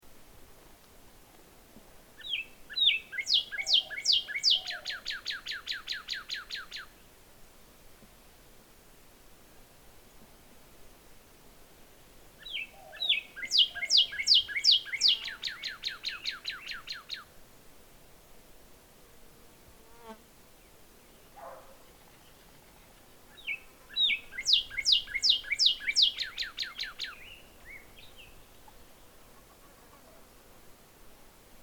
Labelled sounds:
Northern Cardinal (Cardinalis cardinalis)
- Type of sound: song
- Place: Near bridge in Portal, Cochise County, Arizona, United States
- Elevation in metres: 1400
- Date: 2017-05-14 09:55
- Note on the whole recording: Bird was singing in a cottonwood tree near the bridge, about 15 to 20 ft above the ground